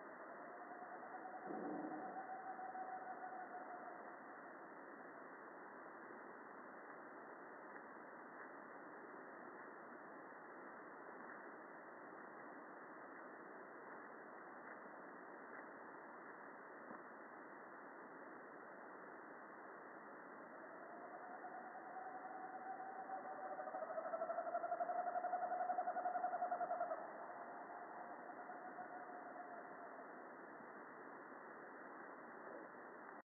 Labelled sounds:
Long-tufted Screech Owl (Megascops sanctaecatarinae)
- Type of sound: song